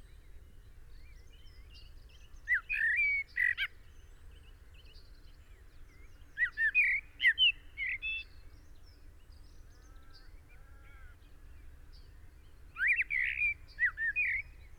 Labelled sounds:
Common Blackbird (Turdus merula)
- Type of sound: song